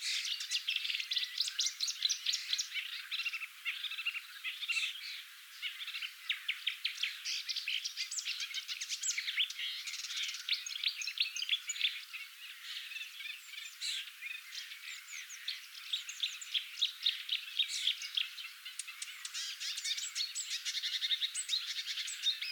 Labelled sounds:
Marsh Warbler (Acrocephalus palustris)
- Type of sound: song